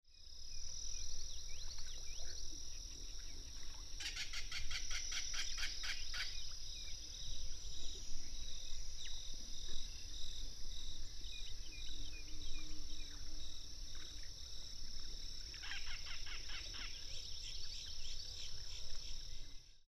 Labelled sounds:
Least Bittern (Ixobrychus exilis)
- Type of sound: call
- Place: Ochopee, Collier County, Florida, United States
- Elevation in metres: 0
- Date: 2022-02-25 06:24
- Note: rack rack